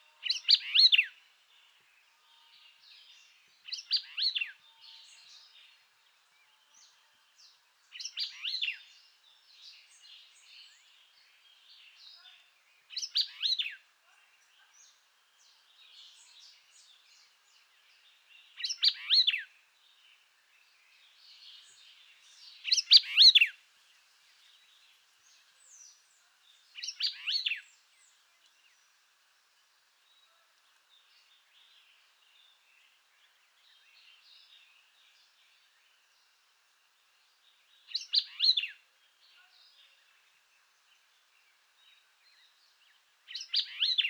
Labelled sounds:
Slaty Vireo (Vireo brevipennis)
- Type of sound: song
- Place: Tlalixtac de Cabrera, Tlalixtac de Cabrera, Oaxaca, Mexico
- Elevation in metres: 1600
- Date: 2022-07-03 11:30